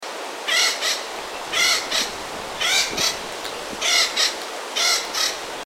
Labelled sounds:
Acorn Woodpecker (Melanerpes formicivorus)
- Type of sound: call
- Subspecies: formicivorus
- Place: NE slope Volcan de Fuego, Jalisco, Mexico
- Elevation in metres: 1800
- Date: 2015-04-06 15:36